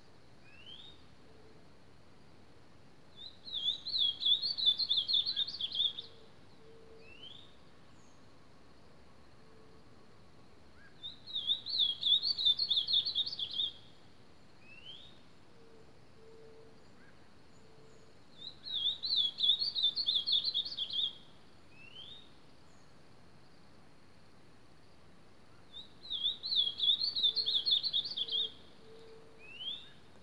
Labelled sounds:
Ultramarine Grosbeak (Cyanoloxia brissonii)
- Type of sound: song